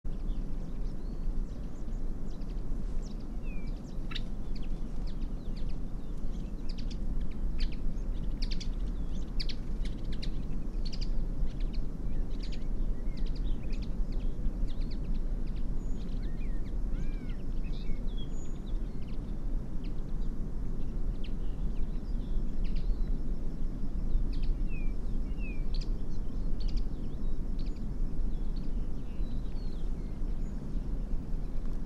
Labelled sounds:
Common Linnet (Linaria cannabina)
- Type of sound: flight call
- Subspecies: mediterranea
- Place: Oued Massa, Morocco
- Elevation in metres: 20
- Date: 2017-03-15 18:30